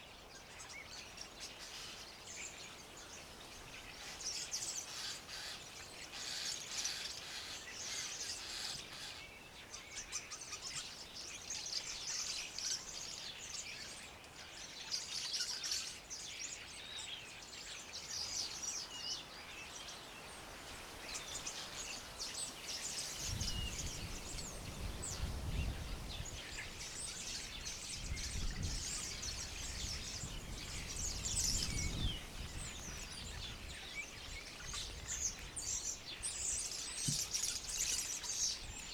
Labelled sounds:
Common Starling (Sturnus vulgaris)
- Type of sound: call